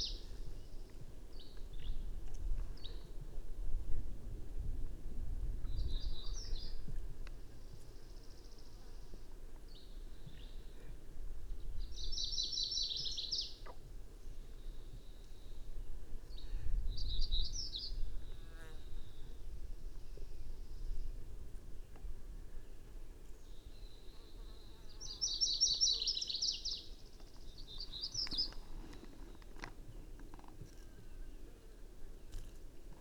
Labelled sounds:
Virginia's Warbler (Leiothlypis virginiae)
- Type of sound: song